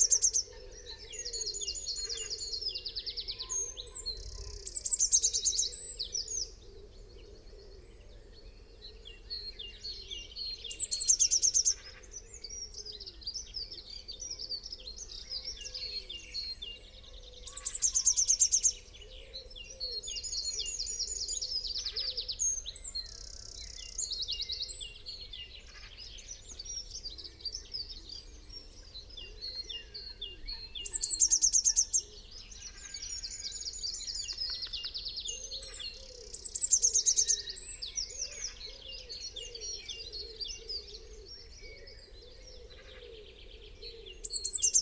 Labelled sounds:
Eurasian Blue Tit (Cyanistes caeruleus)
- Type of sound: call